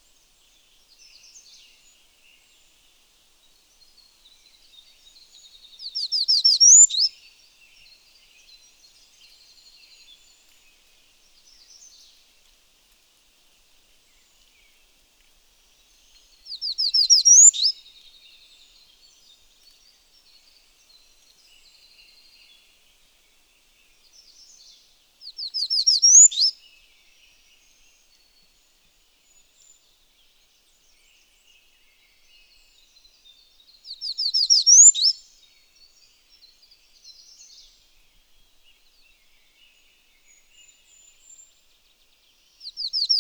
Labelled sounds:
American Redstart (Setophaga ruticilla)
- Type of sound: song